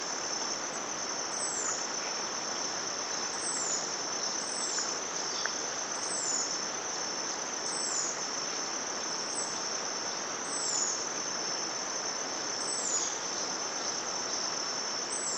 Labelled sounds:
Fiery-throated Fruiteater (Pipreola chlorolepidota)
- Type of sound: begging call
- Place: Wildsumaco, 5km NW Guagua Sumaco, Napo, Ecuador
- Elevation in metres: 1400
- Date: 2012-07-13 15:10
- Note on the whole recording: Natural vocalization. Begging call from two recently fledged juveniles. About 7-8 m up in a tree with small white berries which both parents picked and fed the juvs with. Photographed